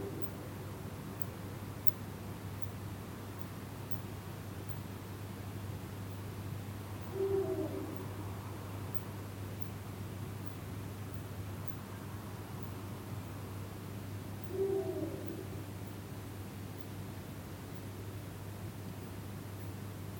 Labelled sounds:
Eurasian Eagle-Owl (Bubo bubo)